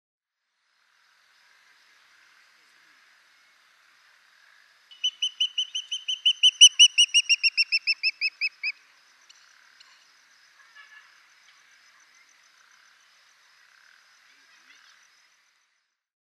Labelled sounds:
Senegal Thick-knee (Burhinus senegalensis)
- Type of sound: call
- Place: Lake Awassa, Ethiopia
- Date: 2015-12-16 18:45